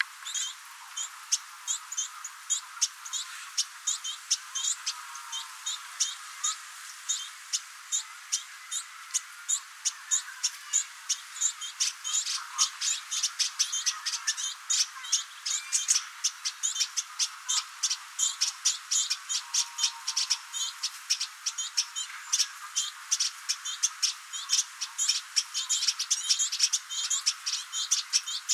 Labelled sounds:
Red-billed Firefinch (Lagonosticta senegala)
- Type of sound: begging call, call
- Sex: female, male
- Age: juvenile
- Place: Brufut, Kombo North, Banjul, Gambia
- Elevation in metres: 20
- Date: 2014-01-26 14:00
- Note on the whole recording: Pair feeding recently fledged young